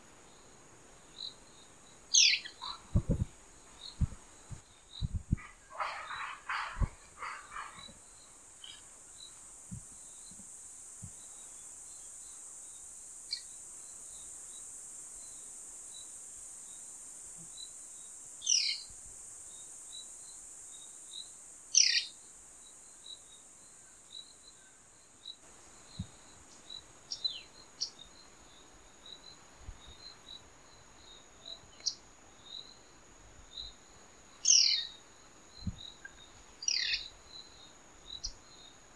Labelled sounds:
Orange-collared Manakin (Manacus aurantiacus)
- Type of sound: call
- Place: Bahía Drake, Provincia de Puntarenas, Costa Rica
- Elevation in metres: 20
- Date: 2020-01-21 09:00